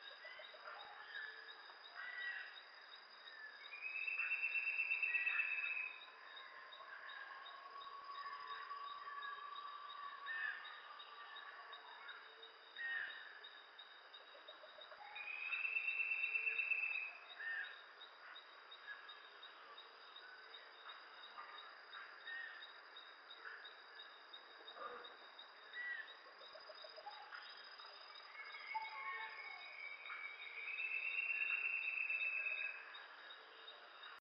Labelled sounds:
Western Fire-eye (Pyriglena maura)